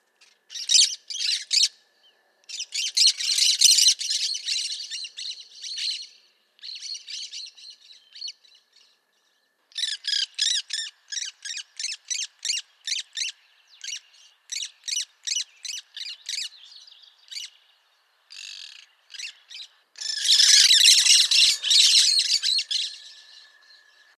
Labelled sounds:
Cliff Parakeet (Myiopsitta luchsi)
- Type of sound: call